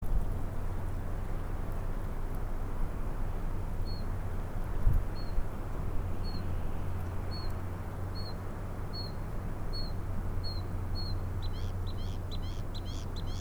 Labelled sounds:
Bluethroat (Luscinia svecica)
- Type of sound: song
- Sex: male
- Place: Purovsky District, Yamalo-Nenets Autonomous Okrug, Russian Federation
- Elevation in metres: 70
- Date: 2018-06-06 03:00